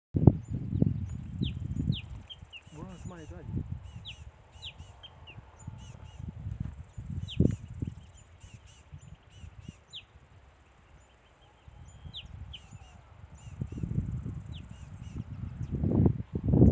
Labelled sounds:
Scarlet-chested Sunbird (Chalcomitra senegalensis)
- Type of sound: call
- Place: Oldoinyo Sambu, Arusha, Tanzania
- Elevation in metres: 1400
- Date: 2020-02-08 22:15